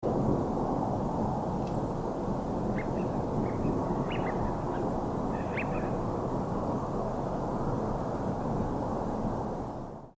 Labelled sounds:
Eurasian Wigeon (Mareca penelope)
- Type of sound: nocturnal flight call
- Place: Pihlajamäki, Helsinki, Uusimaa, Finland
- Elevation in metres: 40
- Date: 2021-04-14 00:37